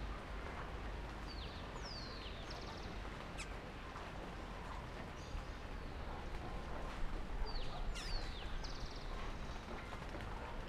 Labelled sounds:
Blue-grey Tanager (Thraupis episcopus)
- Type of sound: song